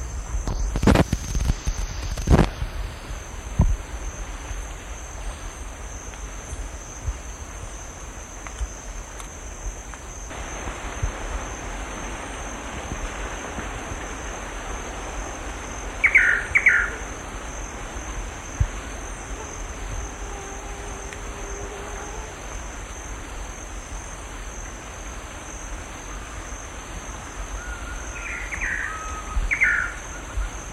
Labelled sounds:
Blue-backed Manakin (Chiroxiphia pareola)
- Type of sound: song